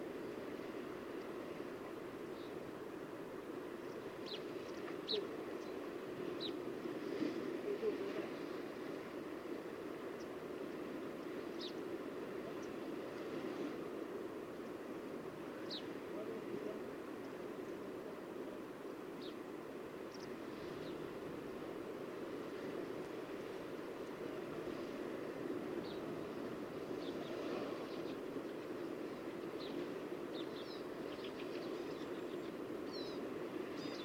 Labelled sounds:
Richard's Pipit (Anthus richardi)
- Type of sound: call
- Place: Landsort, Sweden
- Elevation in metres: 50
- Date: 2012-10-22
- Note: Calls from migrating bird overhead